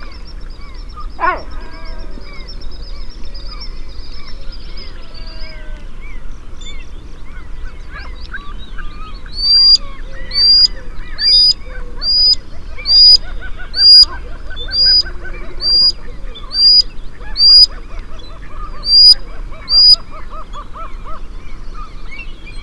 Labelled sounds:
Common Sandpiper (Actitis hypoleucos)